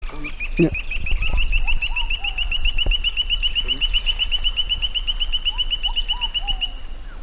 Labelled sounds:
Point-tailed Palmcreeper (Berlepschia rikeri)
- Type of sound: song
- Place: Vereda La Esperanza, Puerto Leguízamo, Putumayo, Colombia
- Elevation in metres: 190
- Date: 2016-02-03 09:30
- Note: Singing from a grove of Mauritia palms. Playback was used after the bird was first heard singing but I'm not sure it was reacting to it, it would only sing once about every 5-10 minutes